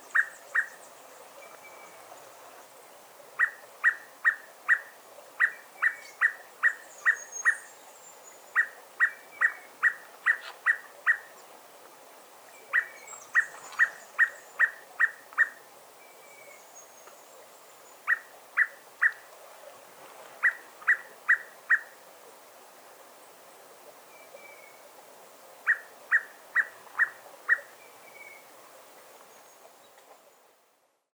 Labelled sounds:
Blackish Tapaculo (Scytalopus latrans)
- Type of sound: call